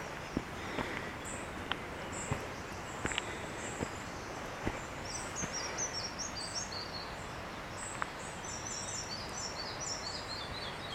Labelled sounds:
Red-breasted Flycatcher (Ficedula parva)